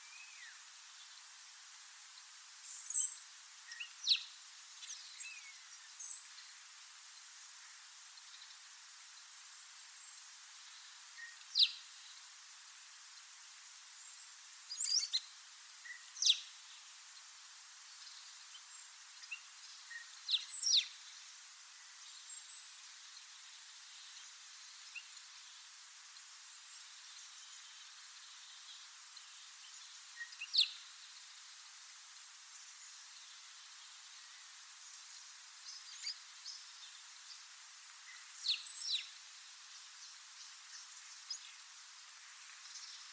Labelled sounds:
Spotless Starling (Sturnus unicolor)
- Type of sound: call, song
- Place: Colina do Sagrado Coração de Jesus, São Vicente (near Braga), Braga, Braga, Portugal
- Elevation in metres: 220
- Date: 2021-09-10 09:29